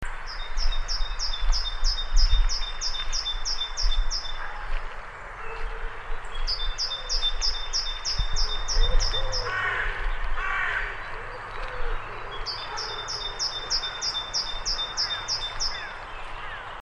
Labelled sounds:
Great Tit (Parus major)
- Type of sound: call, song
- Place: Königstuhl Heidelberg, Germany
- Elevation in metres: 550
- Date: 2016-03-26 11:30